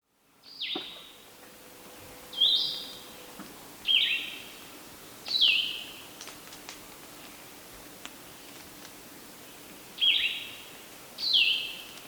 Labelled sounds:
Blue-headed Vireo (Vireo solitarius)
- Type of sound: song, subsong
- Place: Boy Scout Rd, Franklin Co, Maine, United States
- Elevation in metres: 460
- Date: 2017-06-10 7:23